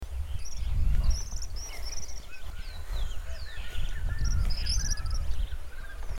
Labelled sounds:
Tropical Kingbird (Tyrannus melancholicus)
- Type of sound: song
- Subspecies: melancholicus
- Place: Forestal Belga (Cruce Caballero), San Pedro, Misiones, Argentina
- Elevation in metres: 420
- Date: 2019-10-20 10:00
- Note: BLL536-00 "AVES ARGENTINAS/AOP Inventario Fauna"